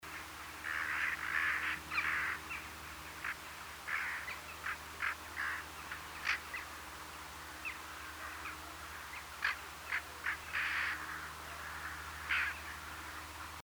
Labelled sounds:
Western Jackdaw (Coloeus monedula)
- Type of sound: alarm call
- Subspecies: monedula
- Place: Warszawa (near Warsaw), Warszawa, Masovian Voivodeship, Poland
- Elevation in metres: 80
- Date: 2013-09-29 16:29